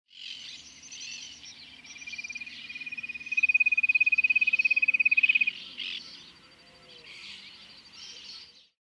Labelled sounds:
Spotted Nothura (Nothura maculosa)
- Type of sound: song
- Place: Miramar east side, Córdoba, Argentina
- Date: 2013-10-27 08:00